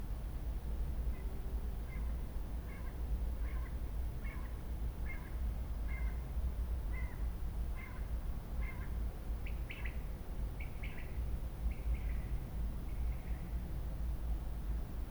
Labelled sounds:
Common Quail (Coturnix coturnix)
- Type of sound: flight call, nocturnal flight call
- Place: Dresden, Dresden, Sachsen, Germany
- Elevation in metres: 120
- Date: 2019-05-14 03:50